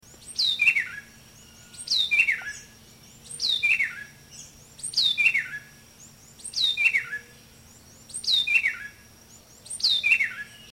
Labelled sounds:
Grey-breasted Wood Wren (Henicorhina leucophrys)
- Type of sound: song
- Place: Buenaventura Reserve, El Oro, Ecuador
- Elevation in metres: 530
- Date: 2006-01-04 10:00
- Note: In response to playback. About 1km above Umbrellabird Lodge